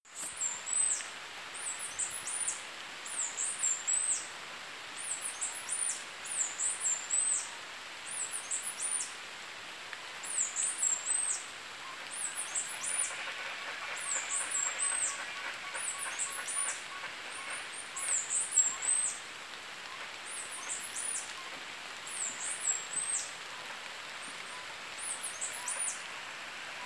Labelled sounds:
Black-headed Brushfinch (Arremon atricapillus)
- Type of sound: song
- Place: Curití, Santander, Colombia
- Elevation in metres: 2000
- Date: 2017-08-30 15:00